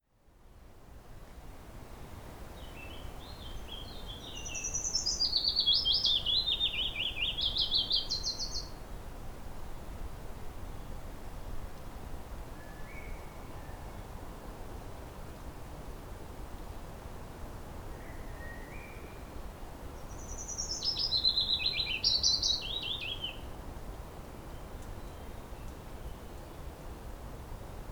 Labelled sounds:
Willow Warbler (Phylloscopus trochilus)
- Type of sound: song
- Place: Naturpark Stromberg-Heuchelberg, Baden-Württemberg, Germany
- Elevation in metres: 280
- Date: 2017-06-04 14:53